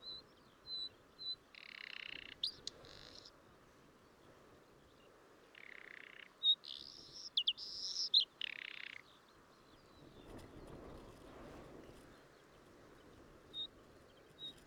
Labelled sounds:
Bluethroat (Luscinia svecica)
- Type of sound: song